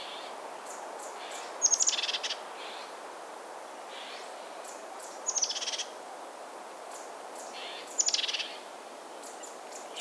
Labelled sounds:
Juniper Titmouse (Baeolophus ridgwayi)
- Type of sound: call